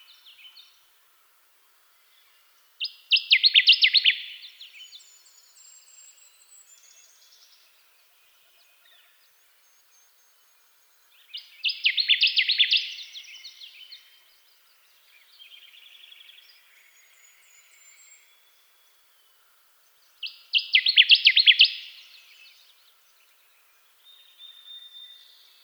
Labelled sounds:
Connecticut Warbler (Oporornis agilis)
- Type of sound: song